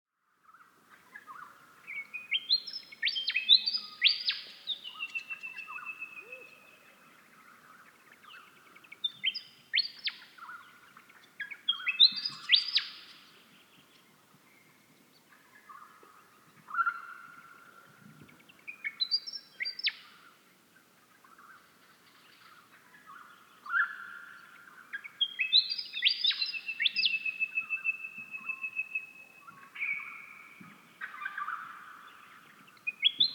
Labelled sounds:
Willie Wagtail (Rhipidura leucophrys)
- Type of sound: song
- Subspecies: leucophrys
- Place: The Pilliga, New South Wales, Australia
- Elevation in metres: 320
- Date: 2020-06-27 07:00